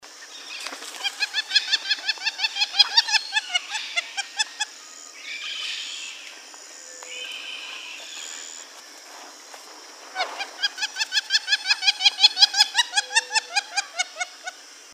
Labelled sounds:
Wattled Jacana (Jacana jacana)
- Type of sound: call
- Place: Quistacocha, Loreto, Peru
- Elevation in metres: 150
- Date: 2009-12-27 08:20
- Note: calls from a flushing bird